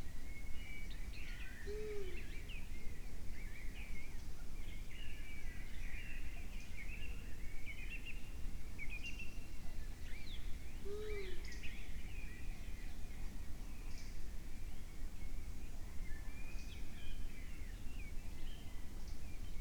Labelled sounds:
Long-eared Owl (Asio otus)
- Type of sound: song